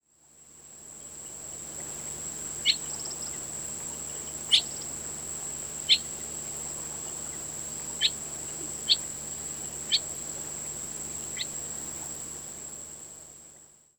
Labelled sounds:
Barn Swallow (Hirundo rustica)
- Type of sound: flight call
- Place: Jiuduansha Wetland National Nature Reserve, Shanghai, China
- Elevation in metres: 0
- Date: 2023-09-07 06:52